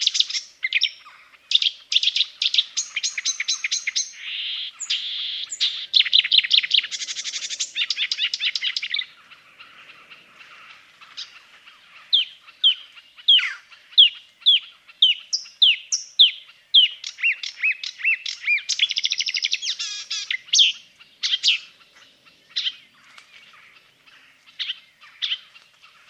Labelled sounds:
Marsh Warbler (Acrocephalus palustris)
- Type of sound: song